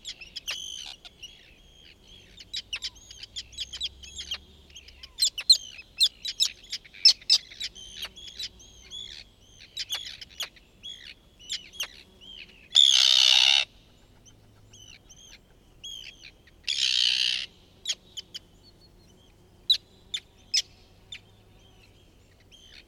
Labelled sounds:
Arctic Tern (Sterna paradisaea)